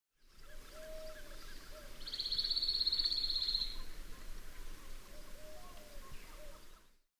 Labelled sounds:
Shining Sunbird (Cinnyris habessinicus)
- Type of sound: call, song
- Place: Ayn Hamran, Dhofar Governorate, Oman
- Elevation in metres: 110
- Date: 2023-01-27 10:00